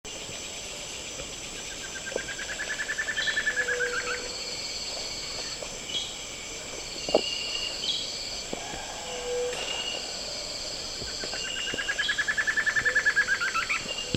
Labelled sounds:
Amazonian Antshrike (Thamnophilus amazonicus)
- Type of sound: song
- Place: Bosque Camino Chagra II / Comunidad Guacamayo - Araracuara / Solano, Caqueta, Colombia
- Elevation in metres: 130
- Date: 2022-02-19 06:00